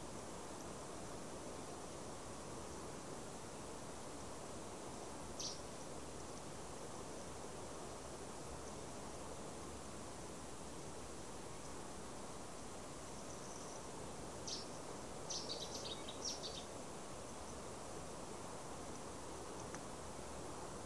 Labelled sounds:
Cetti's Warbler (Cettia cetti)
- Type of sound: song